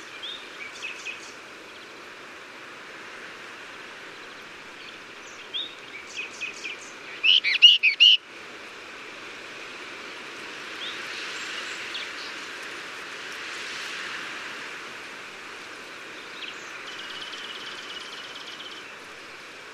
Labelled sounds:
Western Orphean Warbler (Curruca hortensis)
- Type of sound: song